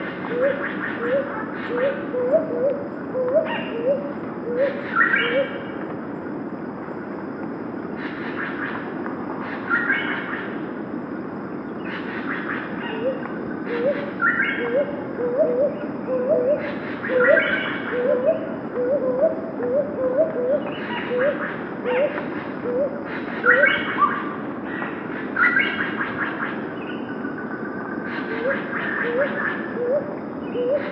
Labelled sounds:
Brown Hawk-Owl (Ninox scutulata)
- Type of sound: song
- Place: Central Catchment Nature Reserve, Singapore
- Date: 2020-12-04 06:47
- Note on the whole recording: A pair calling. High pass filter 0.3 khz, low pass filter 1.5 khz to curb the drongos